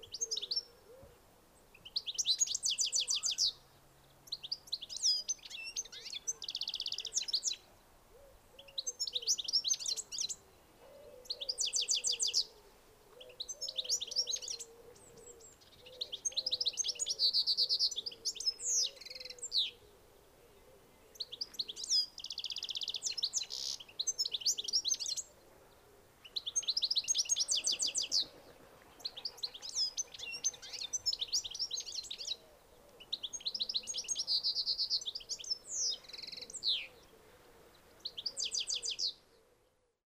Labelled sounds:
European Goldfinch (Carduelis carduelis)
- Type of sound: song